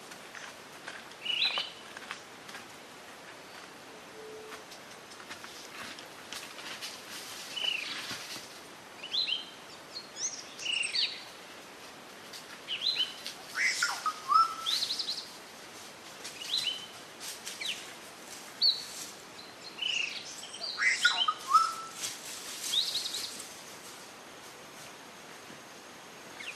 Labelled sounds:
Yellow-rumped Cacique (Cacicus cela)